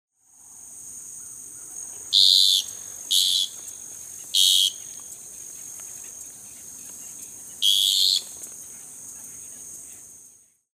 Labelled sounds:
Loggerhead Shrike (Lanius ludovicianus)
- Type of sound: call
- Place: River Lakes Conservation Area near Viera, Brevard Co, Florida, United States
- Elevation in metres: 0
- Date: 2018-08-03 07:21